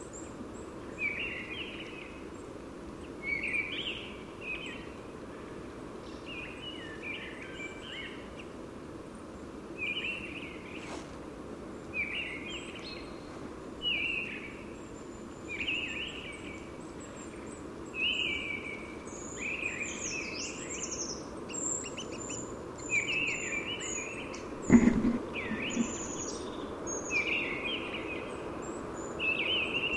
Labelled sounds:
Mistle Thrush (Turdus viscivorus)